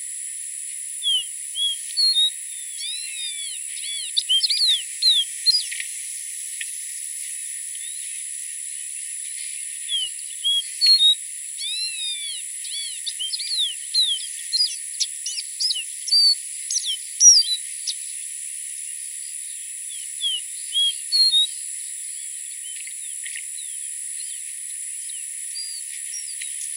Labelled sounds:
Ibera Seedeater (Sporophila digiacomoi)
- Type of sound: song